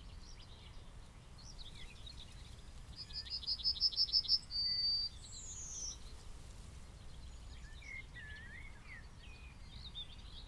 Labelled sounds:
Common Whitethroat (Curruca communis)
- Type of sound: song